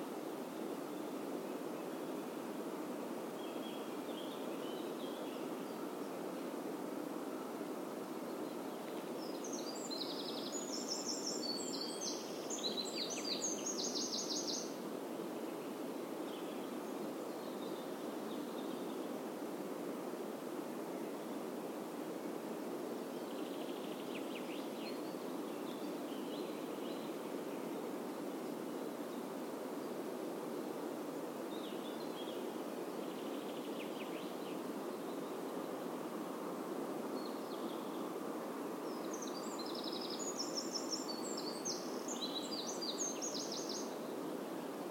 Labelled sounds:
Eurasian Wren (Troglodytes troglodytes)
- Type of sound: song